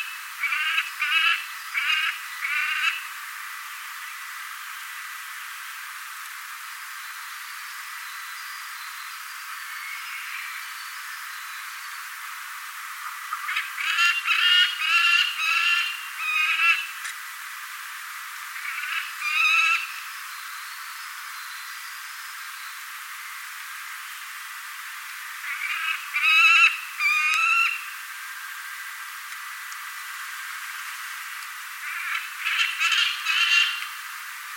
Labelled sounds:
Peregrine Falcon (Falco peregrinus)